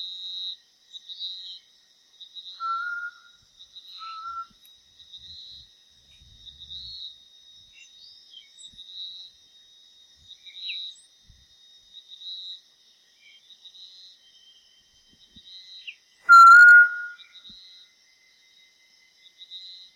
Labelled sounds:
Thicket Tinamou (Crypturellus cinnamomeus)
- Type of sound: song